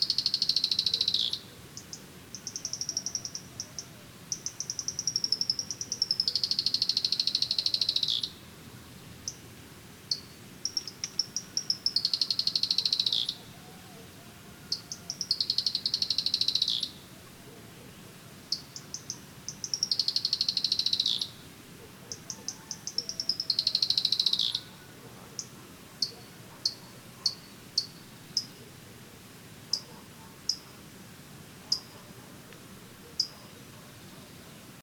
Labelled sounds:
Fork-tailed Flycatcher (Tyrannus savana)
- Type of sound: dawn song